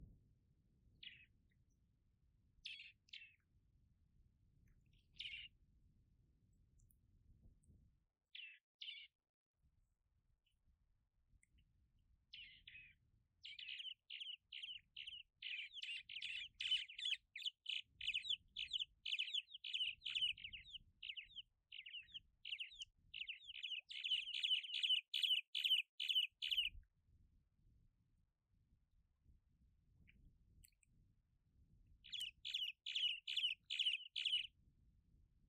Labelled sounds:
Cuban Martin (Progne cryptoleuca)
- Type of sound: call, duet, flight call, song
- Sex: female, male
- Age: adult
- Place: Puerto Esperanza, Viñales, Pinar del Río, Cuba
- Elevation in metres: 0
- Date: 2021-03-16 11:00